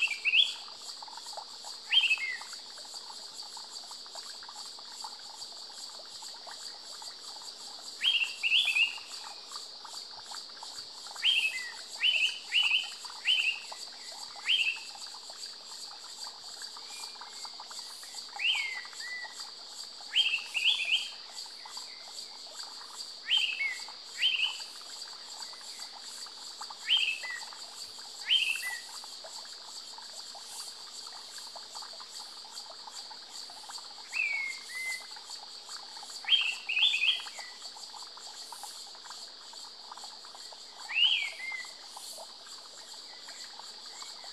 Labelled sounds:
Araripe Manakin (Antilophia bokermanni)